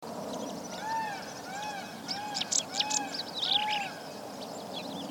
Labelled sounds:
Indian Peafowl (Pavo cristatus)
- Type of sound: song
- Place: Benfontijn Gamereserve, Lejweleputswa, Free State, South Africa
- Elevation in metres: 1200
- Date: 2013-01-18
- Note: feral population